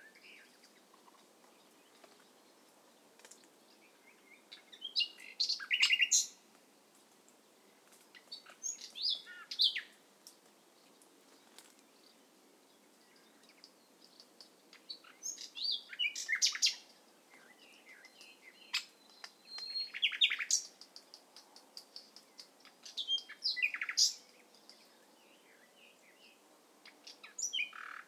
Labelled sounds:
Common Nightingale (Luscinia megarhynchos)
- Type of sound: song